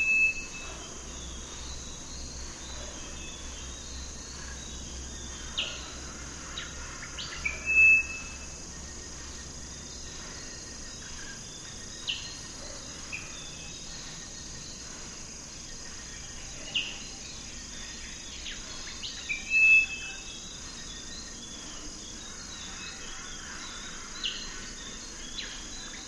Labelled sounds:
Scaly-breasted Illadopsis (Illadopsis albipectus)